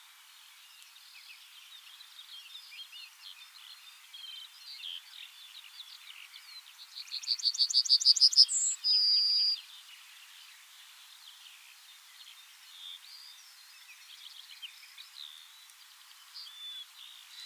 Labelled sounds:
Yellowhammer (Emberiza citrinella)
- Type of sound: song